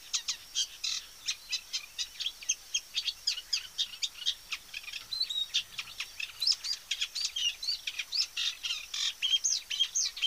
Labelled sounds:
African Reed Warbler (Acrocephalus baeticatus)
- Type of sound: song